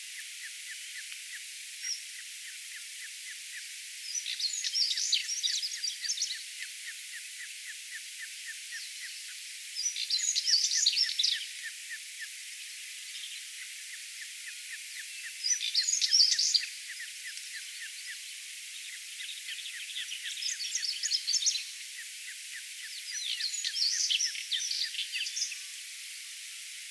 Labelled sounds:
Madagascar Stonechat (Saxicola sibilla)